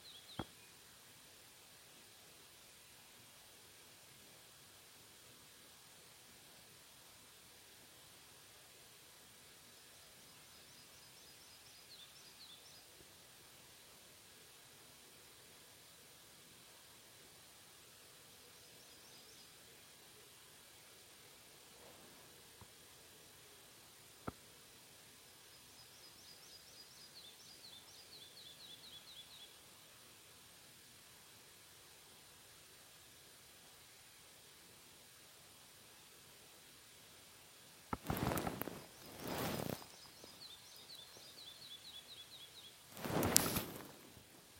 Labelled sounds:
Red-breasted Flycatcher (Ficedula parva)
- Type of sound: song